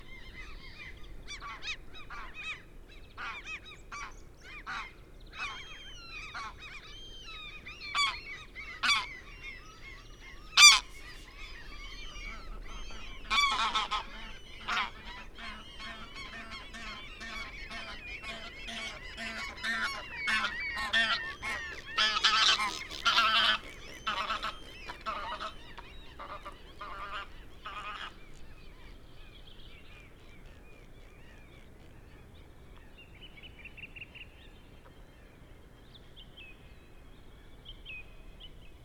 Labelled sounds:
Greylag Goose (Anser anser)
- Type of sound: flight call
- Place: Dervaig, Argyll and Bute, United Kingdom
- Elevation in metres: 0
- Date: 2015-05-16 06:57